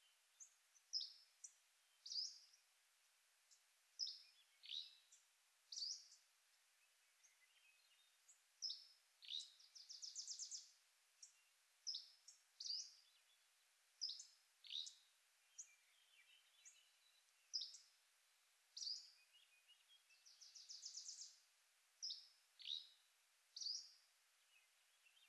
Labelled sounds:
American Dusky Flycatcher (Empidonax oberholseri)
- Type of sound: song